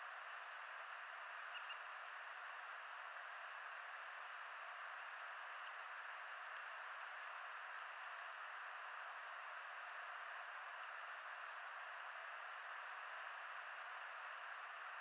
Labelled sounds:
Common Moorhen (Gallinula chloropus)
- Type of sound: nocturnal flight call
- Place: Albussac, Corrèze, Nouvelle-Aquitaine, France
- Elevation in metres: 440
- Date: 2021-02-13 01:17